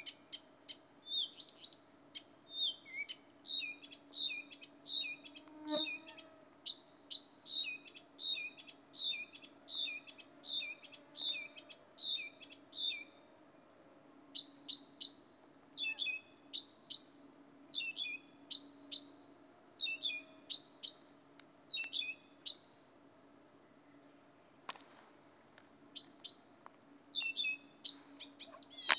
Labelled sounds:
Blyth's Reed Warbler (Acrocephalus dumetorum)
- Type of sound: song